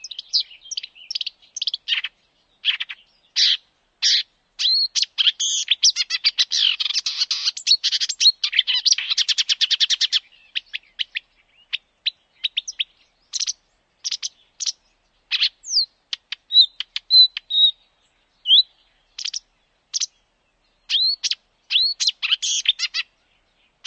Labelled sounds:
Marsh Warbler (Acrocephalus palustris)